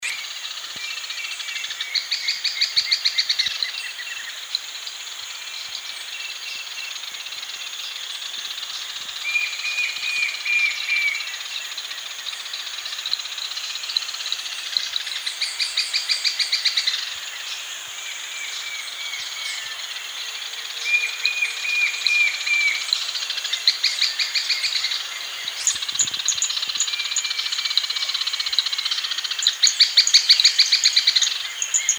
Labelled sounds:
Buff-browed Foliage-gleaner (Syndactyla rufosuperciliata)
- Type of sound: song
- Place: Boraceia Biological Station, SP state, Brazil
- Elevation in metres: 950
- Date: 1994-10-16
- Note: montane scrub